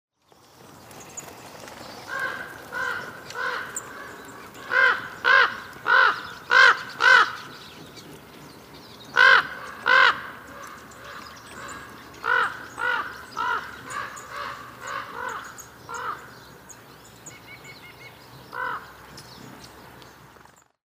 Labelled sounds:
Northern Raven (Corvus corax)
- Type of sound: flight call
- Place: Madera Canyon, Santa Rita Lodge, Santa Cruz County, Arizona, United States
- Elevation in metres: 1500
- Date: 2018-01-10 08:47